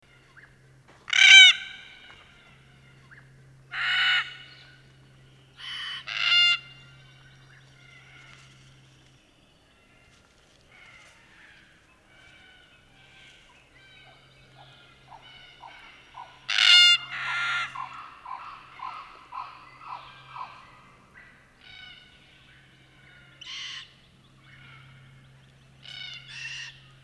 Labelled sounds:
Red-tailed Black Cockatoo (Calyptorhynchus banksii)
- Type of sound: call
- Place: Hurricane Road, Queensland, Australia
- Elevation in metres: 340
- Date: 2015-12-29 10:40